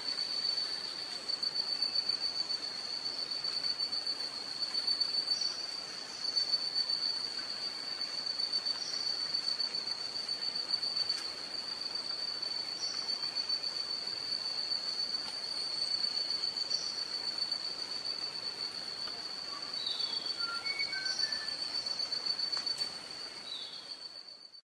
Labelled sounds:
Musician Wren (Cyphorhinus arada)
- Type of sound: song